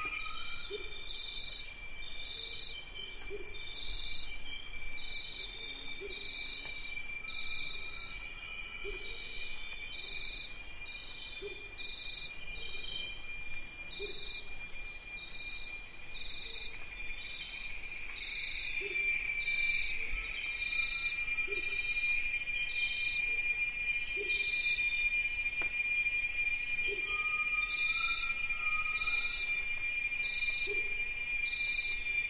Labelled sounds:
Rufous Motmot (Baryphthengus martii)
- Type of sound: song